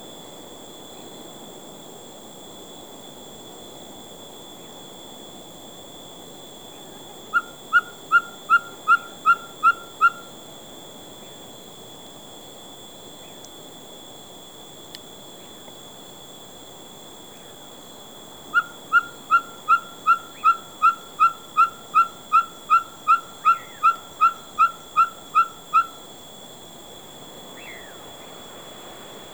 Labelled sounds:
Ferruginous Pygmy Owl (Glaucidium brasilianum)
- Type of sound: call